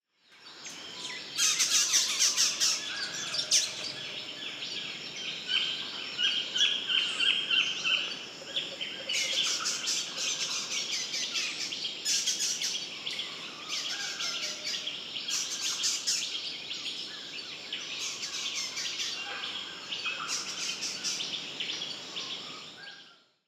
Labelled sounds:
White-faced Robin (Tregellasia leucops)
- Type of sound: call
- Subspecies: albigularis
- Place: Cook's Hut Camping Area, Iron Range National Park, Queensland, Australia
- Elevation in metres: 40
- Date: 2018-08-29 06:30